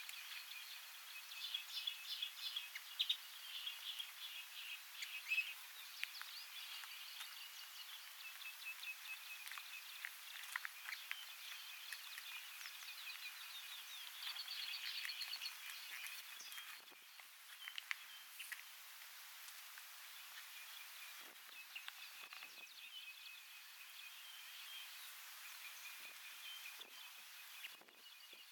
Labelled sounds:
Galapagos Flycatcher (Myiarchus magnirostris)